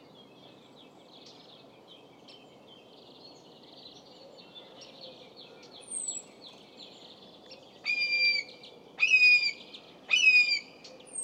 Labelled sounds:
Common Buzzard (Buteo buteo)